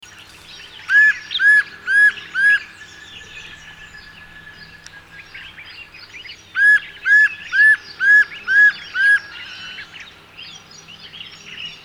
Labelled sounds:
Black Scimitarbill (Rhinopomastus aterrimus)
- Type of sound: song
- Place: Gambela, trail from the Metu road to the Baro River, Ethiopia
- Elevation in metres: 460
- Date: 2014-12-14 16:00
- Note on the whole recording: natural vocalization; song from a bird perched just above eye-level in secondary forest